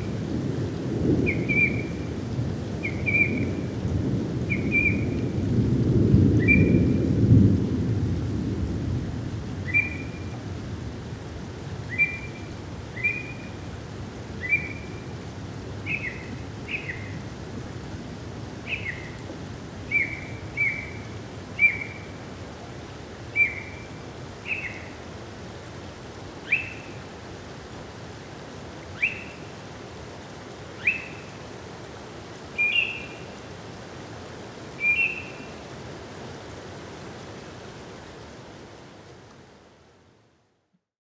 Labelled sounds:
White-collared Blackbird (Turdus albocinctus)
- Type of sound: song